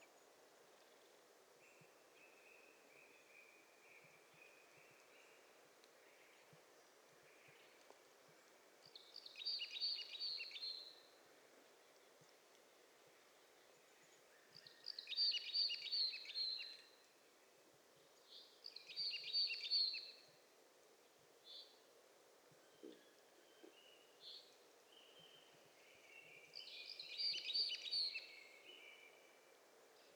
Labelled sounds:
Red Crossbill (Loxia curvirostra)
- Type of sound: song